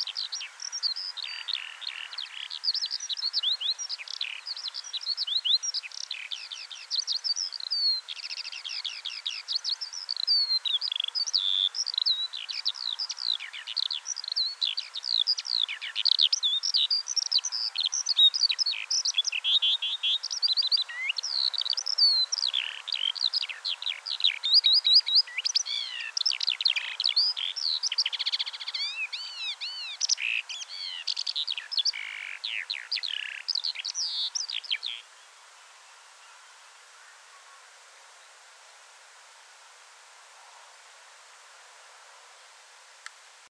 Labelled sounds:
Eurasian Skylark (Alauda arvensis)
- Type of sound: song